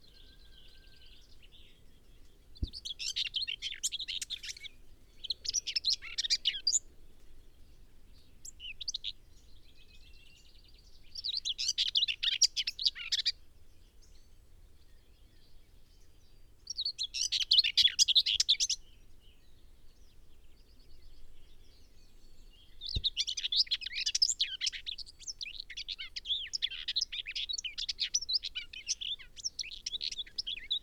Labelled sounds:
Common Whitethroat (Curruca communis)
- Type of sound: song